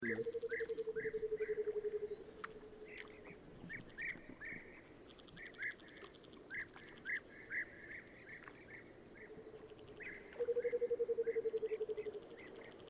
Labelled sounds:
White-browed Coucal (Centropus superciliosus)
- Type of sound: song
- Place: Marabah, Ragal Almaa, Aseer Province, Saudi Arabia
- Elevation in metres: 340
- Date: 2022-08-20 19:00